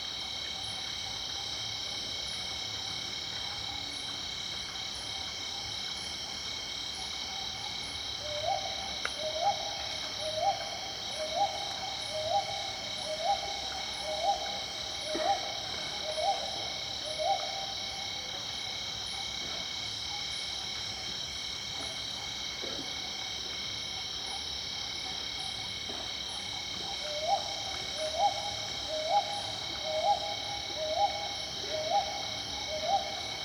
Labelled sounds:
Brown Hawk-Owl (Ninox scutulata)
- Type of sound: song